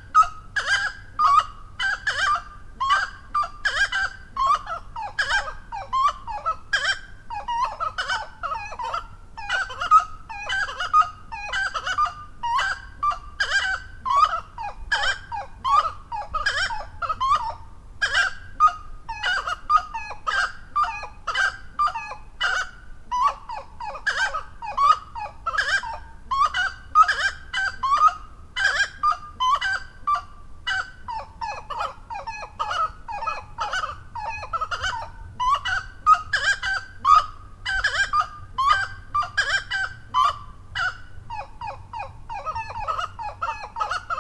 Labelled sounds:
Grey-cowled Wood Rail (Aramides cajaneus)
- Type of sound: song